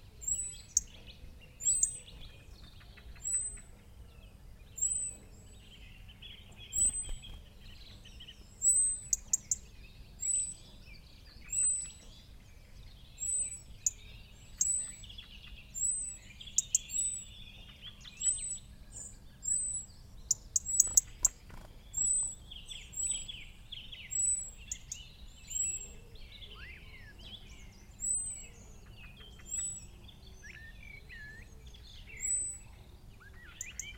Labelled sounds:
European Robin (Erithacus rubecula)
- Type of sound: call